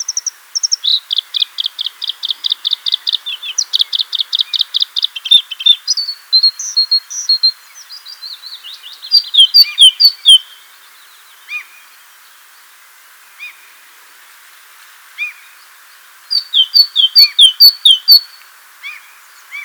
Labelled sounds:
Bluethroat (Luscinia svecica)